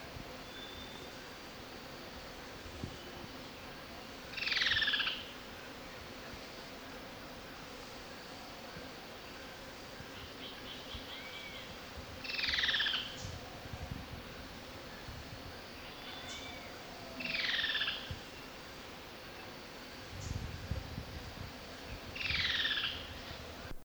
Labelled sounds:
Buff-throated Foliage-gleaner (Automolus ochrolaemus)
- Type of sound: song